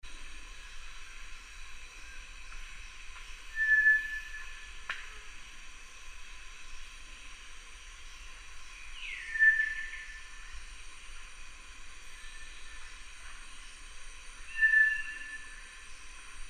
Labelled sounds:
Cinereous Tinamou (Crypturellus cinereus)
- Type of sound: call, song
- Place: Explorer's Inn Tambopata, Madre de Dios, Peru
- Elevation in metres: 220
- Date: 2010-12-31 12:30
- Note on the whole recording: Two birds seemed to be dueting